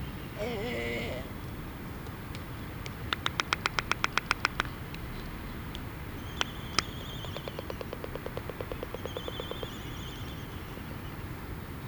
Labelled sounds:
Black-footed Albatross (Phoebastria nigripes)
- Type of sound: call